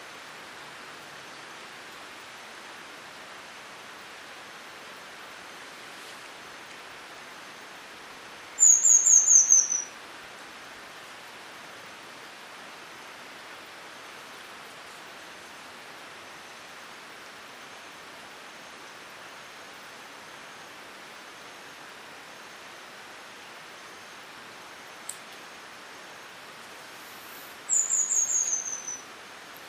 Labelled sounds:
Pin-tailed Manakin (Ilicura militaris)
- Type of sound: song